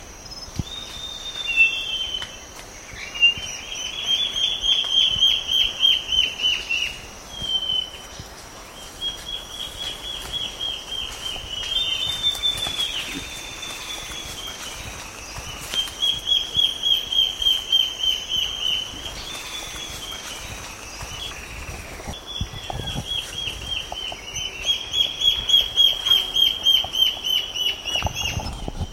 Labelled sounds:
Black-faced Antbird (Myrmoborus myotherinus)
- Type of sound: song
- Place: La Gran Sabana, Bolívar, Venezuela
- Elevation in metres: 850
- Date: 2008-02-22 00:00